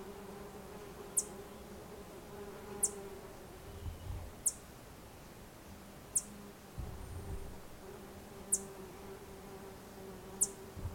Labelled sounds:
Buff-tailed Coronet (Boissonneaua flavescens)
- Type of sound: call